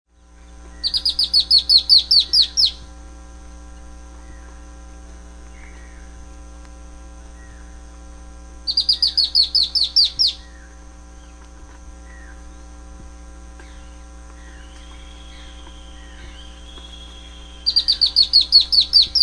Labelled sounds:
Black-throated Antbird (Myrmophylax atrothorax)
- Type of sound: call, song
- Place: Rio Heath, opposite Pto. Juliaca, Bolivia
- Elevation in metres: 200
- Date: 2011-06-06 6:40